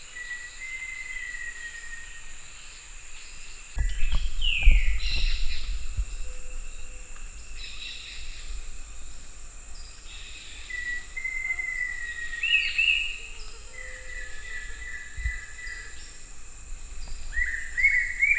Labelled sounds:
Lawrence's Thrush (Turdus lawrencii)